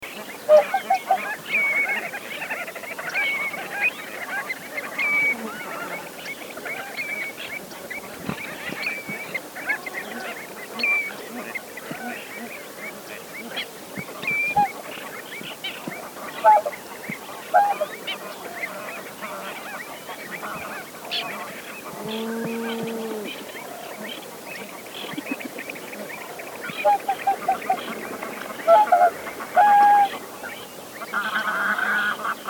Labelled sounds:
Whooper Swan (Cygnus cygnus)
- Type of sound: call, flight call
- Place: Bayankhongor, Mongolia
- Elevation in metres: 1300
- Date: 2017-05-29 09:18